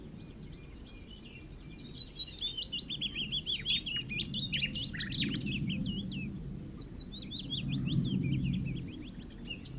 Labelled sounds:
Willow Warbler (Phylloscopus trochilus)
- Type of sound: song
- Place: Region Hannover (near Uetze), Niedersachsen, Germany
- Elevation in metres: 60
- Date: 2021-04-30 20:30